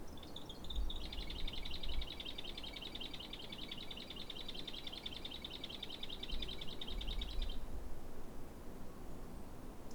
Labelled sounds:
Scarlet-bellied Mountain Tanager (Anisognathus igniventris)
- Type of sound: song?
- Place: Parque Nacional Cajas, Azuay, Ecuador
- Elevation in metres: 3900
- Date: 2011-04-28 09:26
- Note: Recorded within a fairly dense Polylepis stand